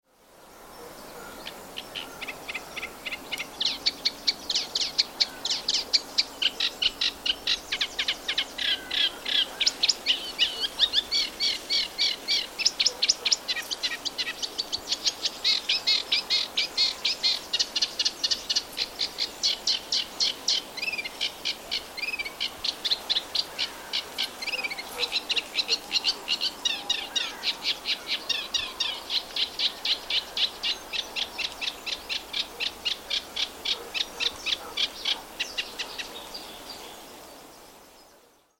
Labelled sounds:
Eurasian Reed Warbler (Acrocephalus scirpaceus)
- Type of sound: song
- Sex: male
- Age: adult
- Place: Solaíño, Imo, Dodro, A Coruña, Galicia, Spain
- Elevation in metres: 0
- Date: 2021-04-17 09:30
- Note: HPF 1200 Hz